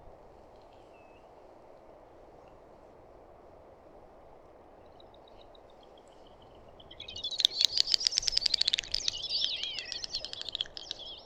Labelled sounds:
Great Snipe (Gallinago media)
- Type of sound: song